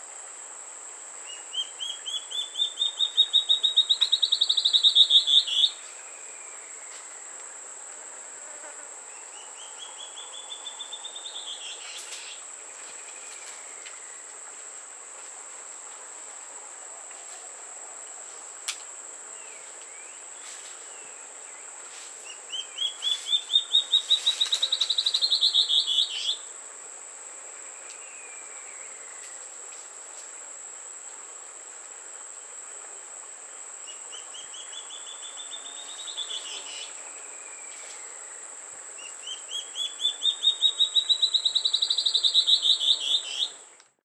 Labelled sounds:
Band-tailed Antbird (Hypocnemoides maculicauda)
- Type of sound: song
- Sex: male
- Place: Reserva Natural Palmarí, Rio Javarí, AM, Brazil
- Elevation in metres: 80
- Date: 2018-08-19 09:30